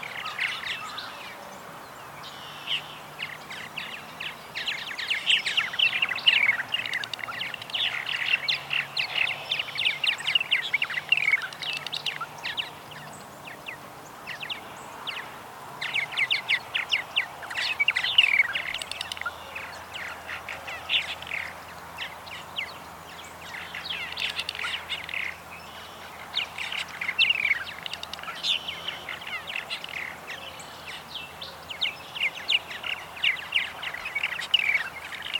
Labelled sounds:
Purple Martin (Progne subis)
- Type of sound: song